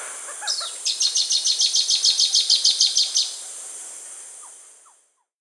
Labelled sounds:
Social Flycatcher (Myiozetetes similis)
- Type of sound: call
- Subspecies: similis
- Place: Sani Lodge, Sucumbíos, Ecuador
- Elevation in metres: 240
- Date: 2019-04-29 16:00